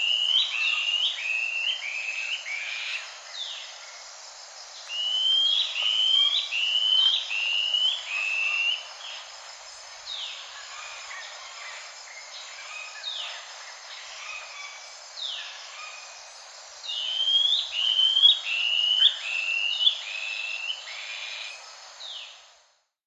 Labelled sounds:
White-throated Antbird (Oneillornis salvini)
- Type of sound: song